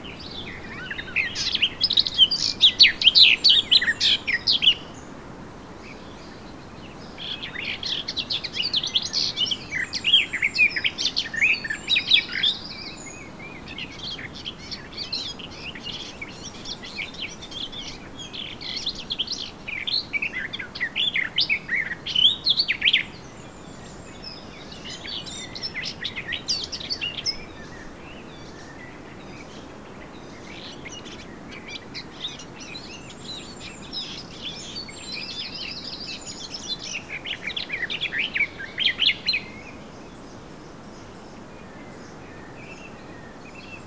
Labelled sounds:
Eurasian Blackcap (Sylvia atricapilla)
- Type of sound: song